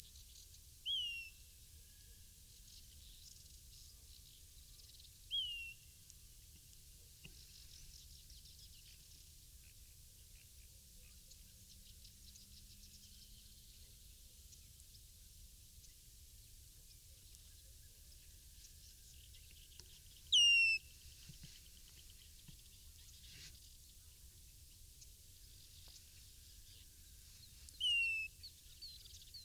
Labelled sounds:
Say's Phoebe (Sayornis saya)
- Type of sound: call
- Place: Toluca de Lerdo, Toluca, Estado de México, Mexico
- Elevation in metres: 2700
- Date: 2020-10-29 07:30